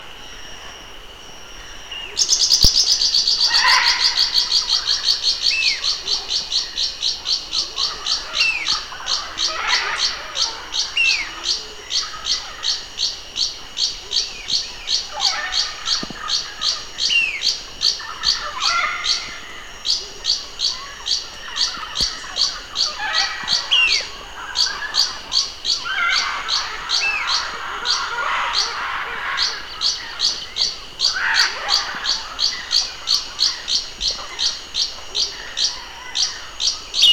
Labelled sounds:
Rufous-bellied Antwren (Isleria guttata)
- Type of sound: call
- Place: Lower Rio Caura area, Bolivar, Venezuela
- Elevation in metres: 50
- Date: 1997-03-25 07:00
- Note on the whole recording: ID certainty 100%. (Archiv. tape 57 side B track 8 seq. A)